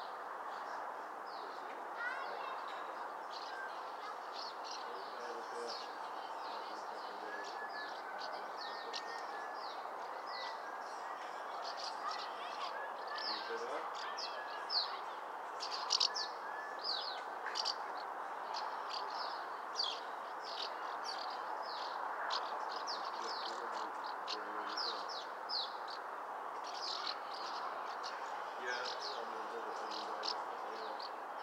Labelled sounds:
Common House Martin (Delichon urbicum)
- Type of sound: flight call